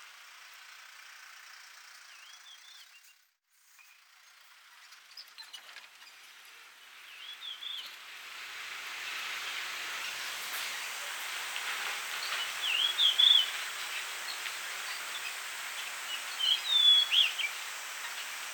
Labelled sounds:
Blue Rock Thrush (Monticola solitarius)
- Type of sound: song